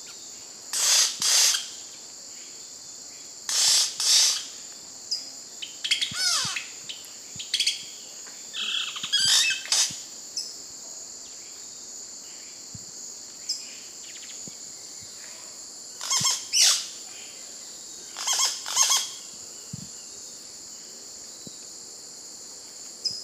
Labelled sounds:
Yellow-rumped Cacique (Cacicus cela)
- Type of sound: song